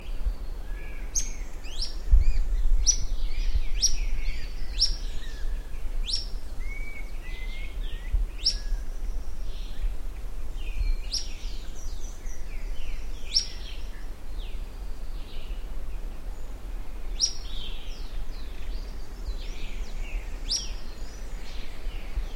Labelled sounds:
Olivaceous Woodcreeper (Sittasomus griseicapillus)
- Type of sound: song
- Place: Estação Ecológica Mata Preta, Abelardo Luz, Santa Catarina, Brazil
- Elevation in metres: 950
- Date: 2013-10-28 07:30